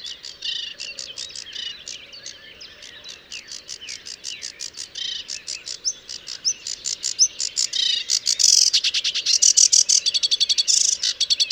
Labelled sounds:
Sedge Warbler (Acrocephalus schoenobaenus)
- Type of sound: song